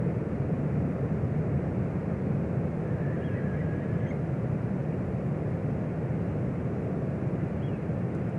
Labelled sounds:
Western Barn Owl (Tyto alba)
- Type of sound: nocturnal flight call
- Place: Barleycove, County Cork, Ireland
- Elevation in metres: 0
- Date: 2022-11-15 02:30